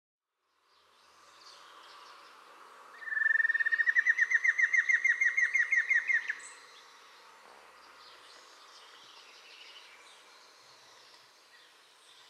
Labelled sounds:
Giant Antshrike (Batara cinerea)
- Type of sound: song
- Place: Santa Laura pass, Salta, Argentina
- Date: 2013-10-16 07:00